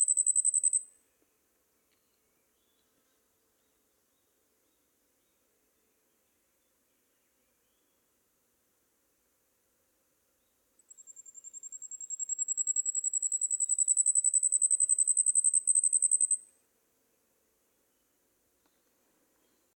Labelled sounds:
Asian Stubtail (Urosphena squameiceps)